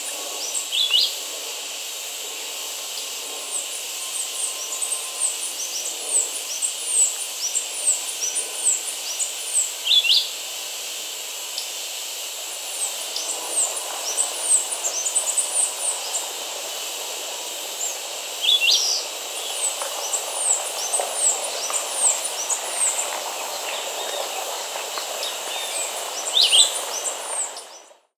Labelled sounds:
Chivi Vireo (Vireo chivi)
- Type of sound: song
- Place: Quinchia, Departamento de Risaralda, Colombia
- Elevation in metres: 1500
- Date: 2020-01-25 07:30